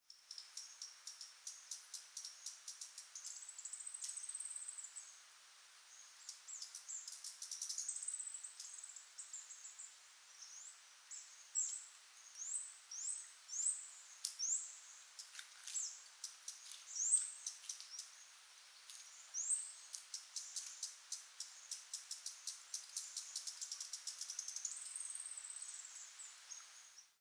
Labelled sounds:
Andaman Flowerpecker (Dicaeum virescens)
- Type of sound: call
- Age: adult
- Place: Kalatang, South Andaman County, Andaman and Nicobar Islands, India
- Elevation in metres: 90
- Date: 2022-12-12 10:30